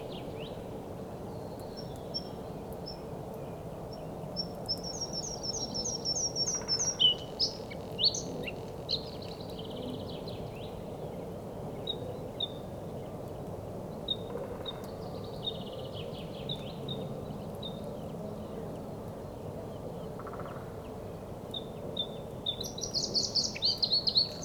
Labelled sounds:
Bluethroat (Luscinia svecica)
- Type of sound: song
- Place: Burgenlandkreis (near Lützen), Saxony-Anhalt, Germany
- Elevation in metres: 120
- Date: 2022-04-12 08:56
- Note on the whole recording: the same individual as XC716762, almoust solitary, mining sounds